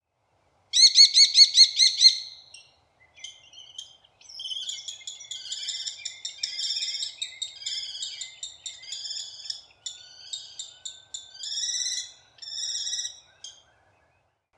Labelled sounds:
Common Kestrel (Falco tinnunculus)
- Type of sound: call
- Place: Väster-Stormyran, Lycksele, Västerbottens, Sweden
- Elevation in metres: 460
- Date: 2020-05-26 06:00
- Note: Presumed breeding site